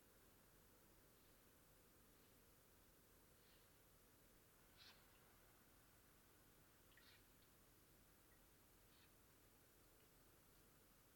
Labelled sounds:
Common Snipe (Gallinago gallinago)
- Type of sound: nocturnal flight call
- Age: adult
- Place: Isle of Rum, Scotland, United Kingdom
- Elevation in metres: 10
- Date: 2021-03-17 22:40